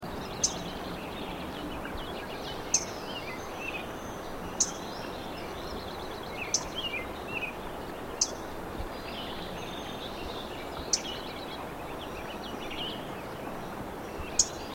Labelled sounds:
MacGillivray's Warbler (Geothlypis tolmiei)
- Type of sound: call
- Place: Rocky Mountain National Park, CO, United States
- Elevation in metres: 2500
- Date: 2009-07-01